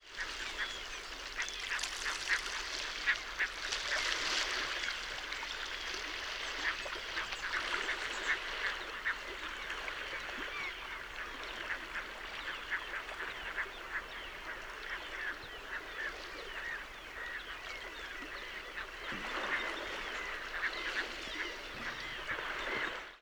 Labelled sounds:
Caspian Tern (Hydroprogne caspia)
- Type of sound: call
- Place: Sönnerstgrundet, Umeå, Västerbottens län, Sweden
- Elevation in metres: 0
- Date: 2018-07-09 06:00